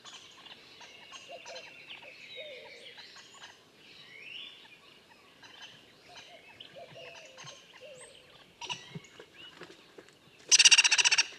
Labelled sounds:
Pale-billed Woodpecker (Campephilus guatemalensis)
- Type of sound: call